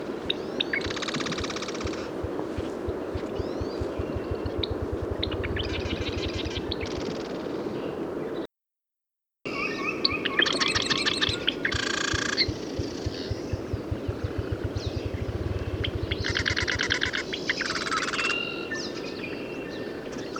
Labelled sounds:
Ruffed Grouse (Bonasa umbellus)
- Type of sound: drumming
- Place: Big Bar Lake, Canada
- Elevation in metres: 1100
- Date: 2019-04-28 15:00